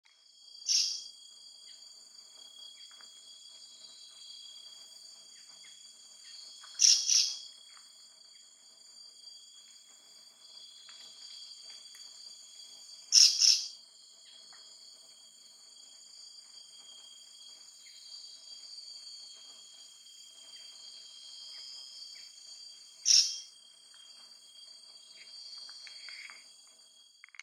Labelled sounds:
Streaked Bulbul (Ixos malaccensis)
- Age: adult
- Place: Mersing (near Kahang), Johor, Malaysia
- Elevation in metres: 260
- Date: 2022-05-30 10:00